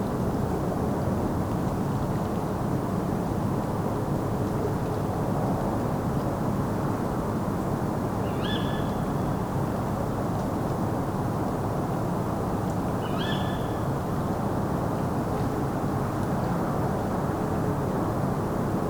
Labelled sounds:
Tawny Owl (Strix aluco)
- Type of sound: flight call